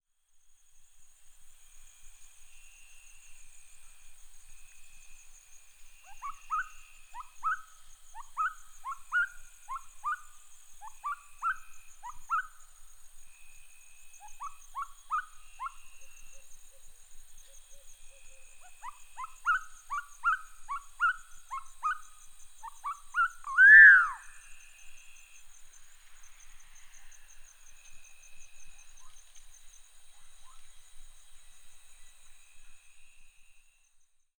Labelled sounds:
Pauraque (Nyctidromus albicollis)
- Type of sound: song
- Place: Welder Wildlife Refuge, San Patricio County, Texas, United States
- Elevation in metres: 12
- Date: 2008-05-28 20:42
- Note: Prelude, and first song of the evening